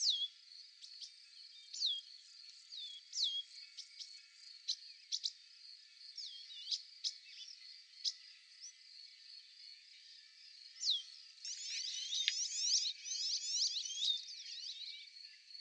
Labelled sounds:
Rock Sparrow (Petronia petronia)
- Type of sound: call, song
- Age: adult
- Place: Arrondissement de Tulle (near Albussac), Corrèze, Nouvelle-Aquitaine, France
- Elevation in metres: 420
- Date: 2022-06-16 08:00
- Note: chant et deux types de cris de plusieurs oiseaux sur site de nidification